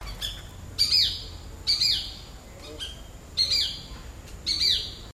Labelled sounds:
Shikra (Accipiter badius)
- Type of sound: subsong
- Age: adult, nestling
- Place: Baduraliya Western province, Sri Lanka
- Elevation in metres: 30
- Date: 2020-04-17 13:00